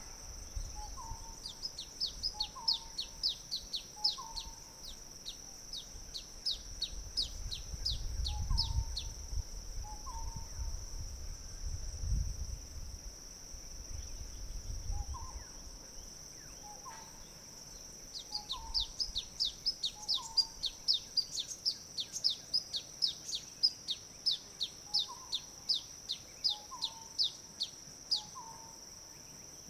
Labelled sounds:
Brown-throated Sunbird (Anthreptes malacensis)
- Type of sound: song
- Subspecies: malacensis
- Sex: male
- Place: Kep NP, Cambodia
- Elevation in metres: 110
- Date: 2013-01-29 13:33